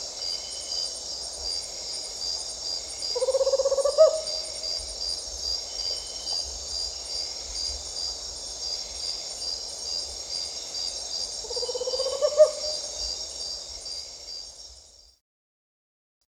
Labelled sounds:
Tropical Screech Owl (Megascops choliba)
- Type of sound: song